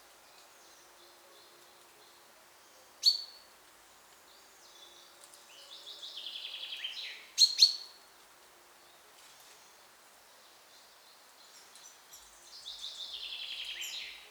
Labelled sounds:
Common Chaffinch (Fringilla coelebs)
- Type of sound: call